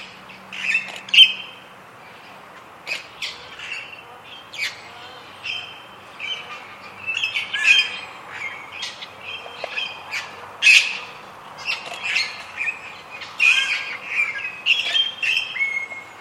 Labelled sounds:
Cape Parrot (Poicephalus robustus)
- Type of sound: call